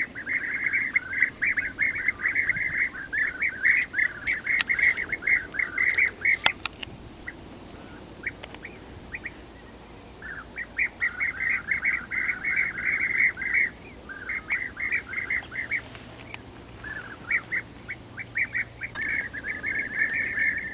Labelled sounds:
European Bee-eater (Merops apiaster)
- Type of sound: flight call